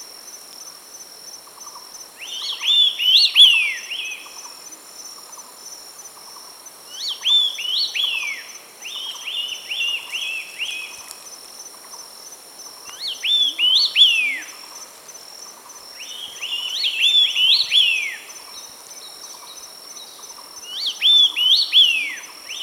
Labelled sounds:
Vietnamese Cutia (Cutia legalleni)
- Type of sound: song